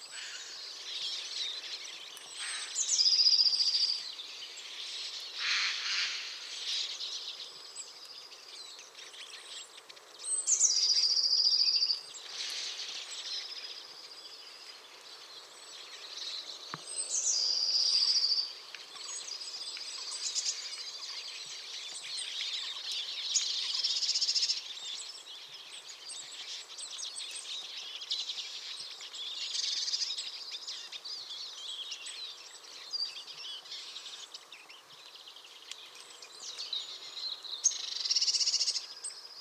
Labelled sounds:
Lesser Redpoll (Acanthis cabaret)